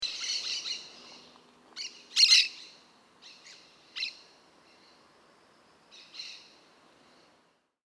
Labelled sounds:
Orange-chinned Parakeet (Brotogeris jugularis)